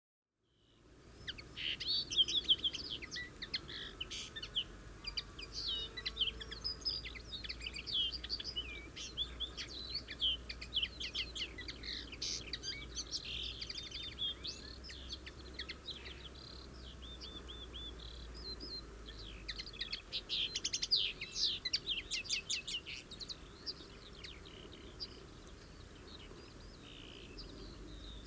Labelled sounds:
Common Linnet (Linaria cannabina)
- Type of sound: song
- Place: Helgøya, Ringsaker, Hedmark, Norway
- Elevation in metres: 280
- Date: 2019-04-18 12:43